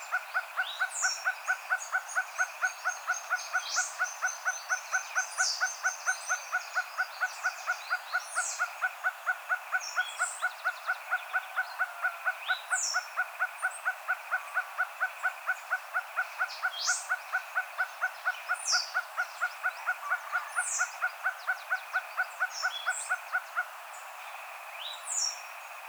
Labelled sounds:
Utcubamba Tapaculo (Scytalopus intermedius)
- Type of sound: song